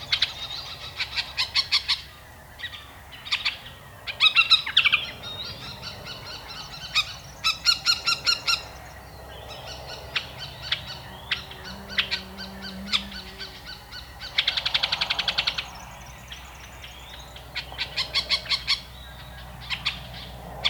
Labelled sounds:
Purple-gaped Honeyeater (Lichenostomus cratitius)